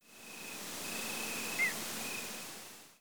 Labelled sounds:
Little Bittern (Ixobrychus minutus)
- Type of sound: flight call
- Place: Cordes-sur-Ciel, Tarn, Occitanie, France
- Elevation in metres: 280
- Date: 2019-08-28 04:45
- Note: NFC - Nocturnal Flight Call. Strongly amplified